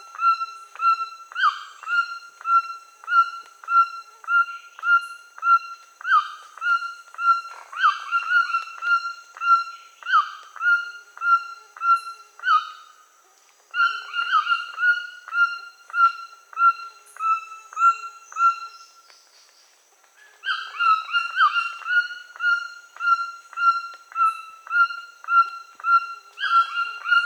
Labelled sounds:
White-throated Toucan (Ramphastos tucanus)
- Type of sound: song